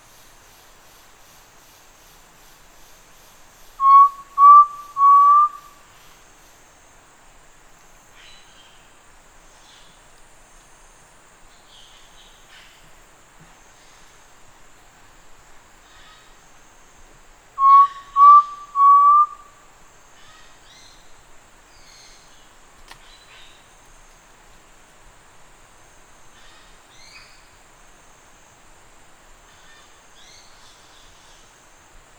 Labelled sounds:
Undulated Tinamou (Crypturellus undulatus)
- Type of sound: song